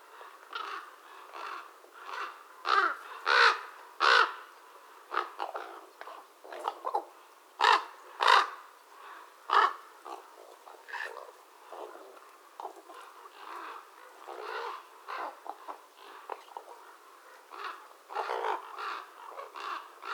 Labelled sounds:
Northern Raven (Corvus corax)